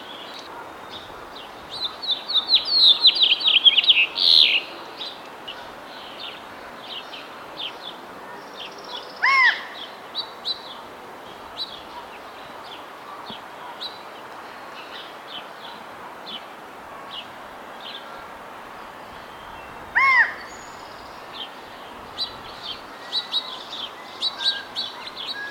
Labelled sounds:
California Quail (Callipepla californica)
- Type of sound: call